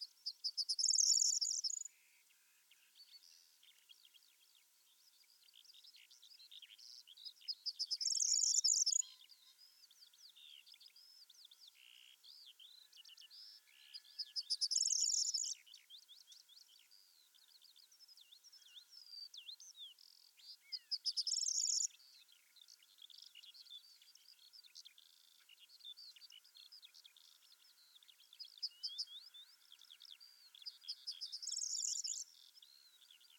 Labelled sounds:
Corn Bunting (Emberiza calandra)
- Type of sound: song